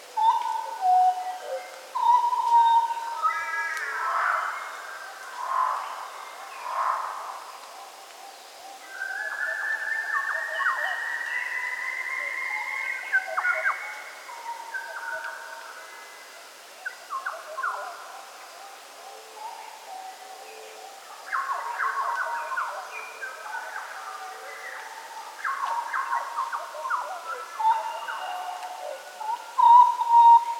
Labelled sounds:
Hooded Butcherbird (Cracticus cassicus)
- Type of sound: call